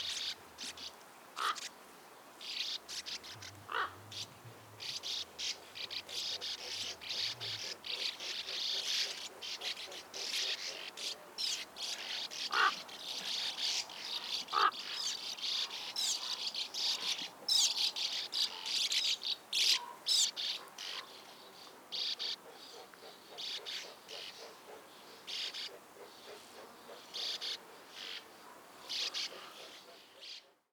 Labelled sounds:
Sand Martin (Riparia riparia)